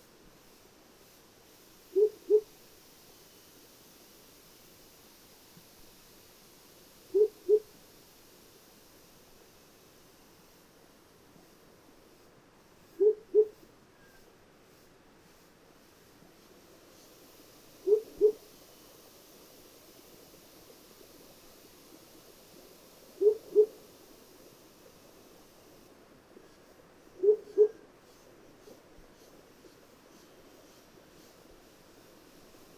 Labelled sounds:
Lesson's Motmot (Momotus lessonii)
- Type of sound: song